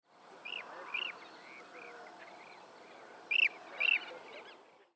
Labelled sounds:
Blue-cheeked Bee-eater (Merops persicus)
- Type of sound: call
- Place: Horolazim wetland, Khuzestan Province, Iran
- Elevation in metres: 0
- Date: 2017-04-14 07:10